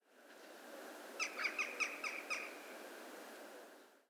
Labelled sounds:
Western Jackdaw (Coloeus monedula)
- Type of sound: flight call
- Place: Tychy Hetmańska (near Tychy), Tychy, śląskie, Poland
- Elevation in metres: 260
- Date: 2020-05-30 06:19